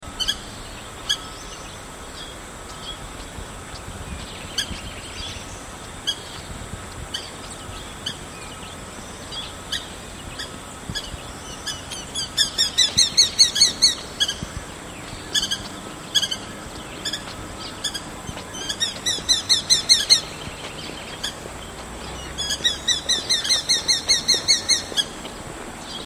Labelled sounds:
Bat Falcon (Falco rufigularis)
- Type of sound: call
- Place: El Silencio, Bocas del Toro Province, Panama
- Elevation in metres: 30
- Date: 2008-08-18 11:00
- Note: A pair of perched birds